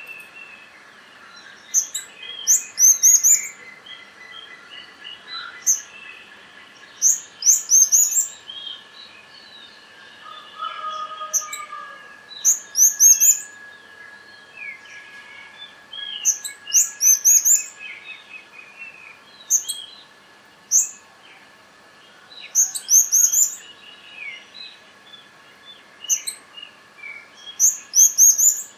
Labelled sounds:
Crowned Slaty Flycatcher (Griseotyrannus aurantioatrocristatus)
- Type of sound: song